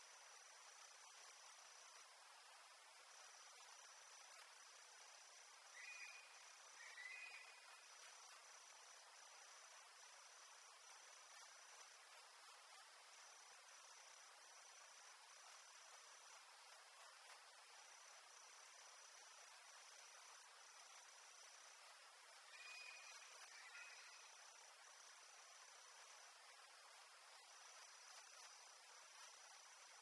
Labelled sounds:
Dusky Megapode (Megapodius freycinet)
- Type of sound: song